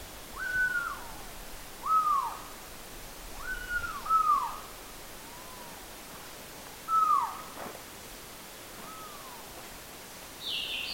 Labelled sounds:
Bar-tailed Trogon (Apaloderma vittatum)
- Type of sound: call